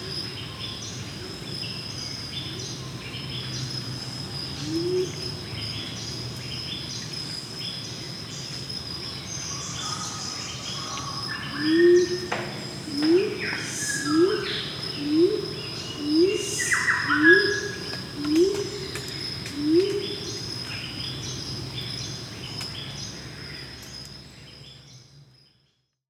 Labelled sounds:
Superb Fruit Dove (Ptilinopus superbus)
- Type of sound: song